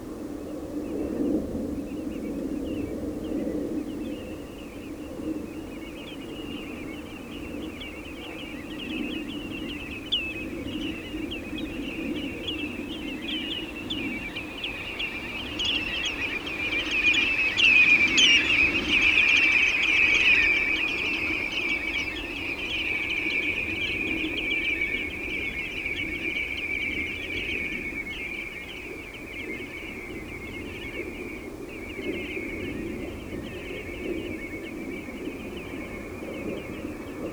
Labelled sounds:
Common Redshank (Tringa totanus)
- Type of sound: nocturnal flight call
- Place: Arrondissement de Boulogne-sur-Mer (near Ambleteuse), Pas-de-Calais, Hauts-de-France, France
- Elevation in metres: 30
- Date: 2022-08-17 00:30